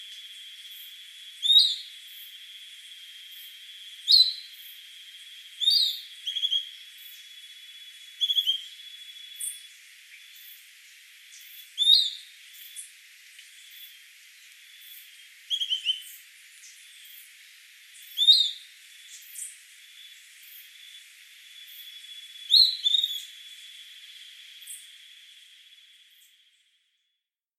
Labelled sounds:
Piratic Flycatcher (Legatus leucophaius)
- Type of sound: call
- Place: Copalinga Lodge (Zamora - Zamora Chinchipe), Ecuador
- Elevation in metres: 950
- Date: 2014-12-29 10:30